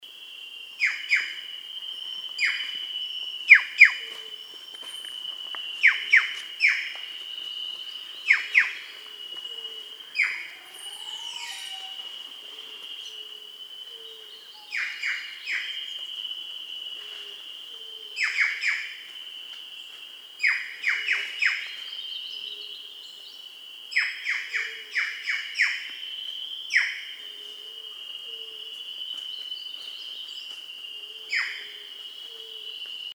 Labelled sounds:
Black-chested Jay (Cyanocorax affinis)
- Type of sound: call
- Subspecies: affinis
- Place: Below RNA El Dorado, Sierra de Santa Marta, Magdalena, Colombia
- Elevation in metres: 1800
- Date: 2012-04-17 09:40